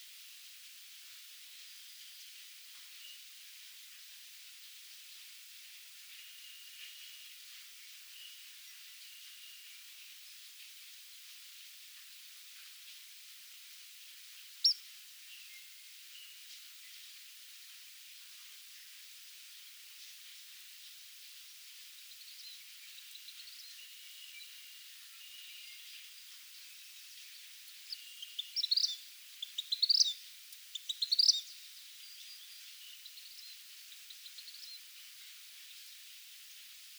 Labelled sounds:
Vermilion Flycatcher (Pyrocephalus obscurus)